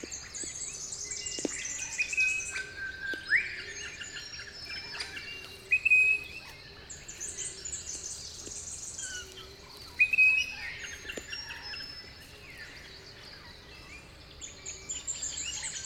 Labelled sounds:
Crimson Rosella (Platycercus elegans)
- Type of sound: call